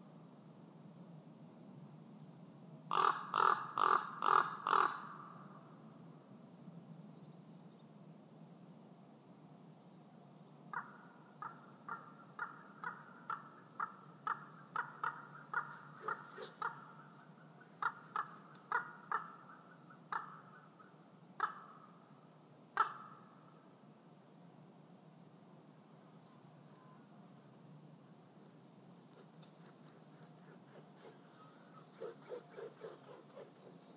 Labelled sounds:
Northern Raven (Corvus corax)
- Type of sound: call